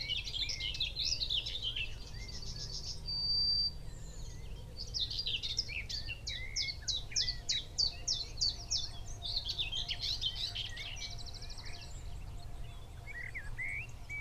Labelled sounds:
Common Chiffchaff (Phylloscopus collybita)